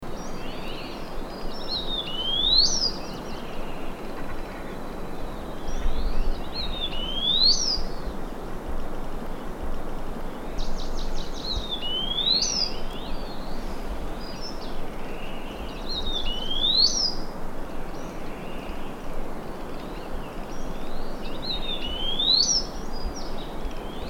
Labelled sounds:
Aberrant Bush Warbler (Horornis flavolivaceus)
- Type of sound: song
- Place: Labahe Nature Reserve, Sichuan, China
- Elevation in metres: 2800
- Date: 2012-06-04 15:30
- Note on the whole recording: Same bird as XC110774. Singing from bamboo understorey. Filtered cut to remove low pitch interference